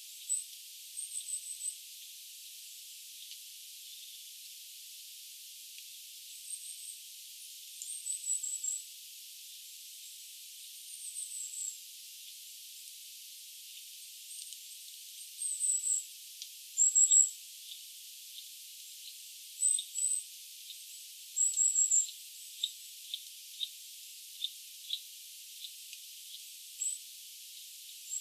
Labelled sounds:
Goldcrest (Regulus regulus)
- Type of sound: call